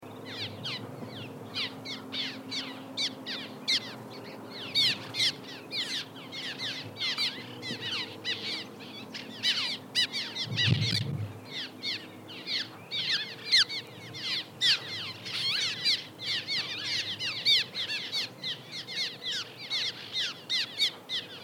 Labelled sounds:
American Cliff Swallow (Petrochelidon pyrrhonota)
- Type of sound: call
- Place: Cottonwood Canyon, Las Animas County, Colorado, United States
- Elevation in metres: 1500
- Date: 2013-05-26 09:57
- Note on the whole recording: Interaction calls among numerous birds moving around and underneath a bridge. Some wind buffeting with noise filtered below 100 Hz. Habitat is semi-arid grassland and juniper woodland